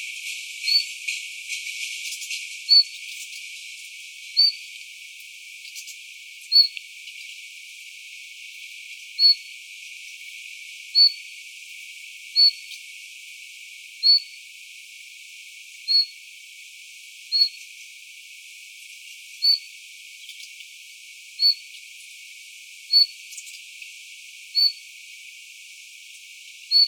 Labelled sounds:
Thrush Nightingale (Luscinia luscinia)
- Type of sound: alarm call